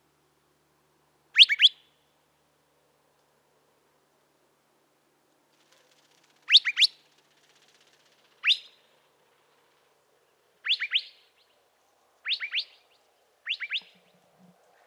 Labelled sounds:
Curve-billed Thrasher (Toxostoma curvirostre)
- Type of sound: call